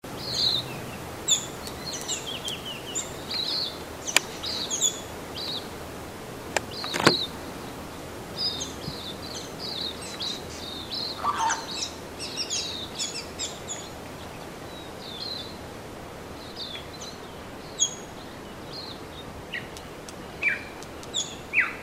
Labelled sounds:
Forty-spotted Pardalote (Pardalotus quadragintus)
- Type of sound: call
- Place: North Bruny Island, Tas, Australia
- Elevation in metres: 130
- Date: 2015-02-10 07:30